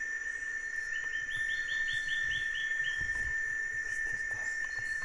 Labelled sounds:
Scaly-throated Leaftosser (Sclerurus guatemalensis)
- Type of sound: song
- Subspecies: guatemalensis
- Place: Bosque del Rio Tigre Lodge, Osa Peninsula, Costa Rica
- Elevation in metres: 80
- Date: 2020-03-06 05:30